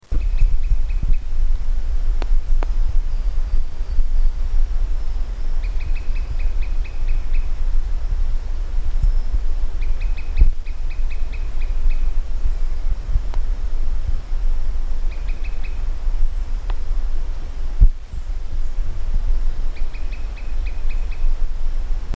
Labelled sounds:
Olive-sided Flycatcher (Contopus cooperi)
- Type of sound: call
- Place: Mindo, Pichincha, Ecuador
- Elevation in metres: 1370
- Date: 2003-03-26